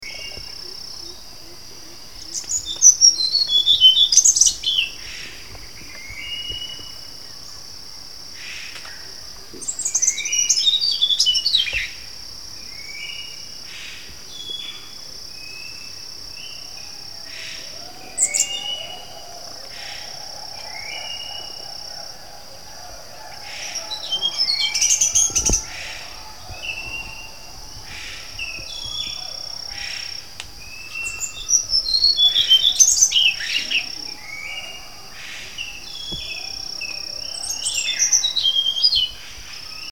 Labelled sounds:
Pale-chinned Blue Flycatcher (Cyornis poliogenys)
- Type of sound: song
- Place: Dibru-Saikhowa National Park, Assam, India
- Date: 1998-01-03